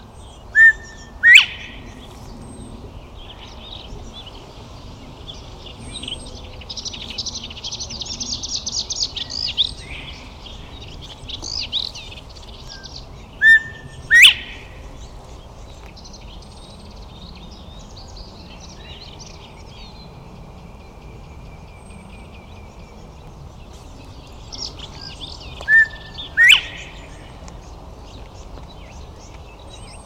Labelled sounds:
Northern Bobwhite (Colinus virginianus)
- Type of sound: song